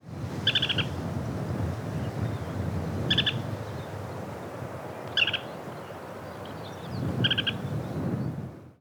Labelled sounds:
Ruddy Turnstone (Arenaria interpres)
- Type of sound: call
- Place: Luz de Tavira, Tavira, Faro, Portugal
- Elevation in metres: 0
- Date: 2021-04-23 11:29